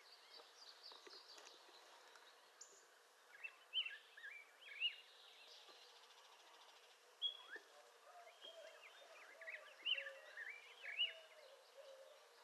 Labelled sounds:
Yellow Grosbeak (Pheucticus chrysopeplus)